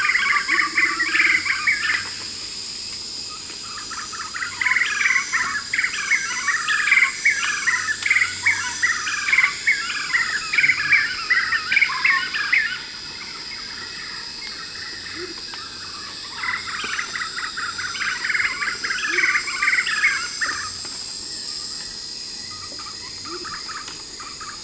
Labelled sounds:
White-fronted Nunbird (Monasa morphoeus)
- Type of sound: song